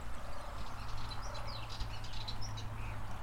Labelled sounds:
Sardinian Warbler (Curruca melanocephala)
- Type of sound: song
- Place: Tarragonès (near Salou), Tarragona, Catalunya, Spain
- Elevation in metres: 10
- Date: 2020-06-24 09:30